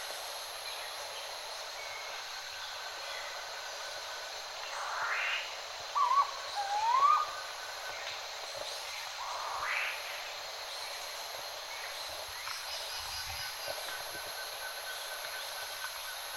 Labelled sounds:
Purple-throated Fruitcrow (Querula purpurata)